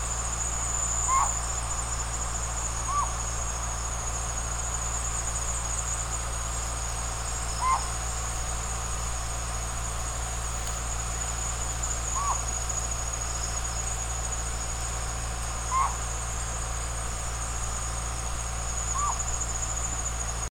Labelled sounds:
Mantanani Scops Owl (Otus mantananensis)
- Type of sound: song